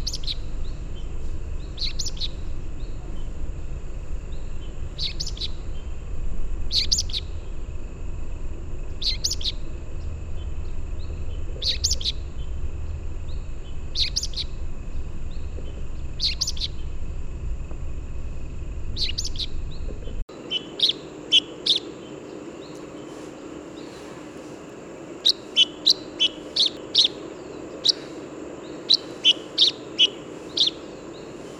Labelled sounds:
Black Bulbul (Hypsipetes leucocephalus)